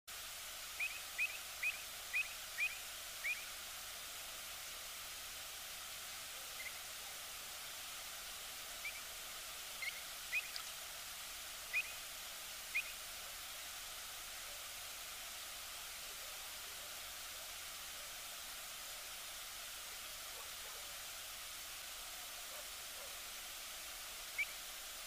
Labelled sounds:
Pied Avocet (Recurvirostra avosetta)
- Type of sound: alarm call, call, flight call
- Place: salinas de bonanza, sanlúcar de barrameda, cádiz, andalucía, Spain
- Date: 2016-08-07
- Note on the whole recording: Parte 1 de 2. Grabación tomada en plena noche con audiotrampeo en un cristalizador de salinas